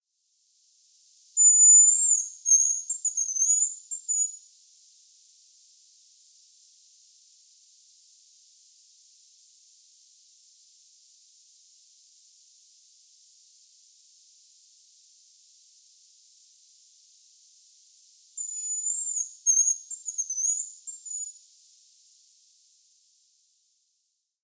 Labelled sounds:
Hazel Grouse (Tetrastes bonasia)
- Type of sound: song
- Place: Levanger, Levanger, Nord-Trøndelag, Norway
- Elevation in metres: 20
- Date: 2015-10-18 14:00